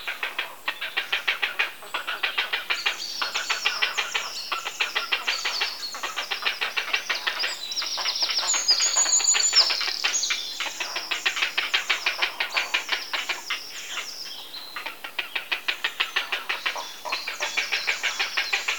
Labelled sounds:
Grey Heron (Ardea cinerea)